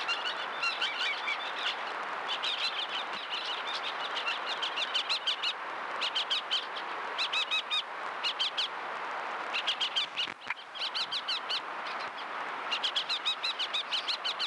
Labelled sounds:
Rufous-fronted Parakeet (Bolborhynchus ferrugineifrons)
- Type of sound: call
- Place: Finca La Argentina, vereda Cocora (Quebrada Cardenas), Quindio, Colombia
- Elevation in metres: 3600
- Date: 1998-11-22 15:02
- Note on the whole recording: Original cut: 2 of 2